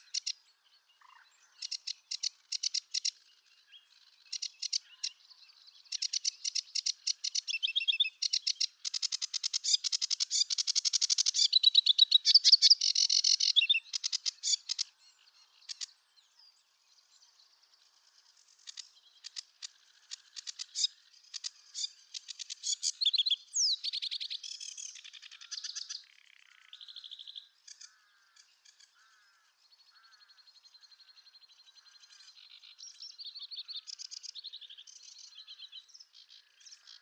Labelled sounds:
Sedge Warbler (Acrocephalus schoenobaenus)
- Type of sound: song